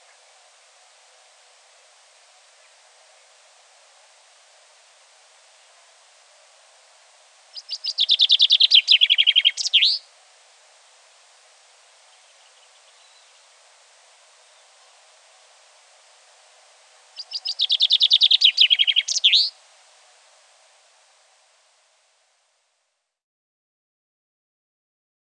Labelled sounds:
Common Chaffinch (Fringilla coelebs)
- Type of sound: song